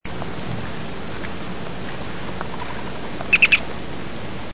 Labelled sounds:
Ruddy Turnstone (Arenaria interpres)
- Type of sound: flight call
- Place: Icapuí, Ceará State, Brazil
- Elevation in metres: 0
- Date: 2006-09-09 12:20